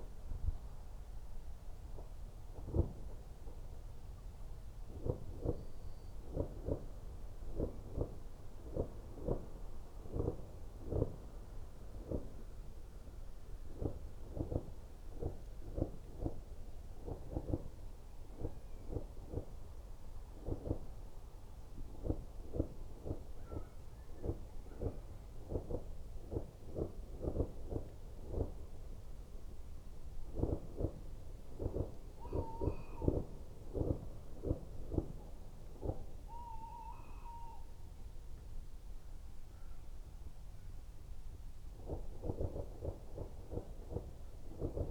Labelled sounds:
Tawny Owl (Strix aluco)
- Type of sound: call